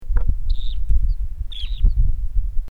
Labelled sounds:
Dunlin (Calidris alpina)
- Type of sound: flight call
- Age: adult
- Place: Shetland Islands, Scotland, United Kingdom
- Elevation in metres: 30
- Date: 2021-06-19 13:30
- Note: Flight calls from birds over small pool